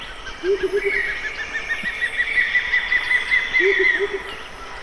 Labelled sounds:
Greyish Mourner (Rhytipterna simplex)
- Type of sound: call
- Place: Lower Rio Caura area, Bolivar, Venezuela
- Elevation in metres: 50
- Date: 1997-03-24 07:30
- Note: ID certainty 100%. (Archiv. tape 56 side B track 28 seq. D)